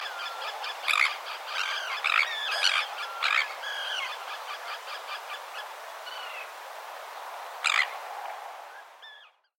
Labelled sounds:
Sandwich Tern (Thalasseus sandvicensis)
- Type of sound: flight call
- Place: Yverdon-les-Bains, Vaud, Switzerland
- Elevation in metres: 440
- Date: 2017-07-23 14:45